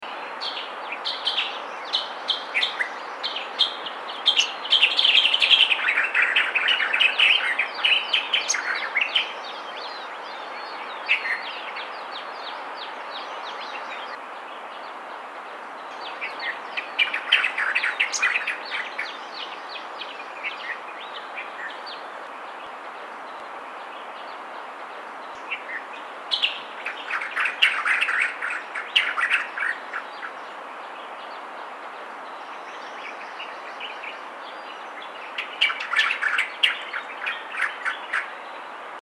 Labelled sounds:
White-browed Bulbul (Pycnonotus luteolus)
- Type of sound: song
- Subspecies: luteolus
- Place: Chinnar Wildlife Sanctuary area, Idukki, Kerala, India
- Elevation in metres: 750
- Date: 2016-02-06 07:29